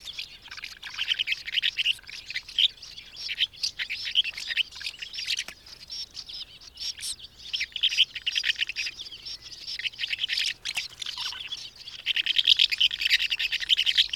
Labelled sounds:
Common House Martin (Delichon urbicum)
- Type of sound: begging call, call, song
- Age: adult, nestling
- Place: near Colwell, Northumberland, England, United Kingdom
- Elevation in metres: 200
- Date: 1997-06-15 06:00
- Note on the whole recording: adult call at nest (young begging); very close, mic placed at 20cm, unprocessed